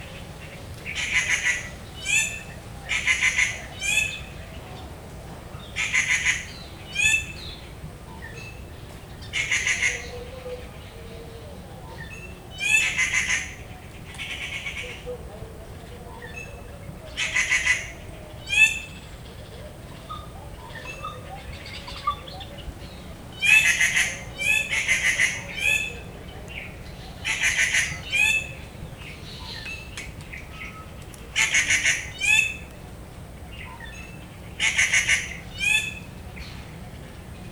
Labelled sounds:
Rufous Treepie (Dendrocitta vagabunda)
- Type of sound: call, song
- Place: North 24 Parganas (near Badai), Presidency Division, West Bengal, India
- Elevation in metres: 10
- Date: 2023-03-30 17:00